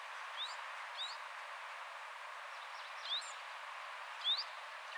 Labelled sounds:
Common Rosefinch (Carpodacus erythrinus)
- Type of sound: call
- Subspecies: grebnitskii
- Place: Baikal Ringing Station, Tankhoy, Irkutsk, Russian Federation
- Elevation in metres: 440
- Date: 2018-06-04 05:19